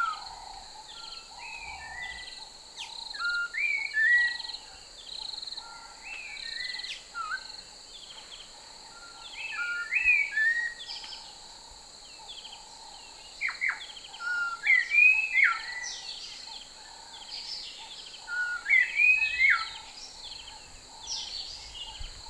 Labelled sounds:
Rufous-tailed Palm Thrush (Cichladusa ruficauda)
- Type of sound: song